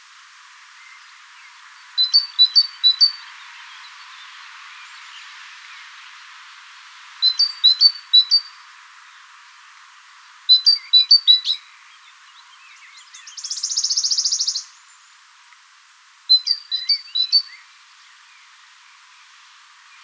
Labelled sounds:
Great Tit (Parus major)
- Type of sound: song
- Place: Mammendorf, Oberbayern, Bayern, Germany
- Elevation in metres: 550
- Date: 2018-05-06 09:30